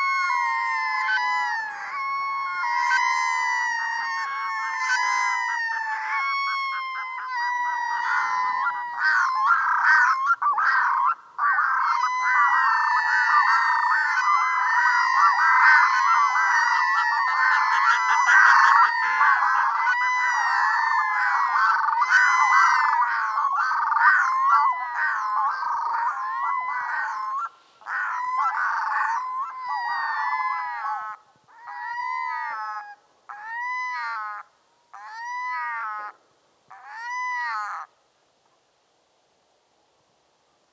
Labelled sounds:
Red-throated Loon (Gavia stellata)